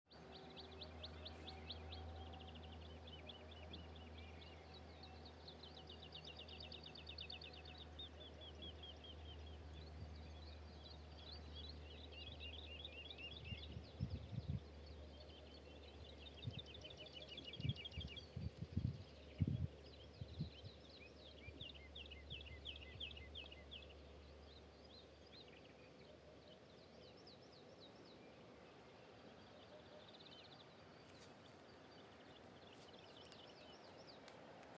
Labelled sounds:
Woodlark (Lullula arborea)
- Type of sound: flight call
- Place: Casali del Manco, Province of Cosenza, Calabria, Italy
- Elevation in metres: 1400
- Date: 2024-04-13 11:07